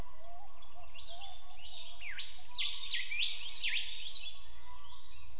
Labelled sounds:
Rufous Whistler (Pachycephala rufiventris)
- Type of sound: song
- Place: NBF04, Kakadu, West Arnhem Shire, Northern Territory, Australia
- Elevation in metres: 40
- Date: 2018-04-17 6:50
- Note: Single song